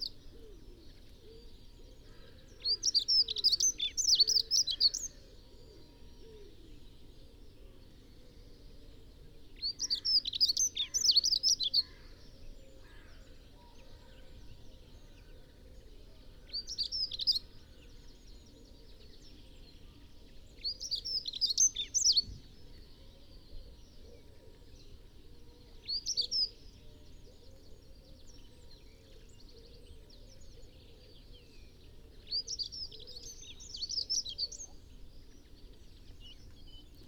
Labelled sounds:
Dunnock (Prunella modularis)
- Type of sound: song
- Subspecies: occidentalis
- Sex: male
- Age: adult
- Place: Ryedale District, (near Helperthorpe) North Yorkshire, England, United Kingdom
- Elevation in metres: 80
- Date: 2022-03-19 08:00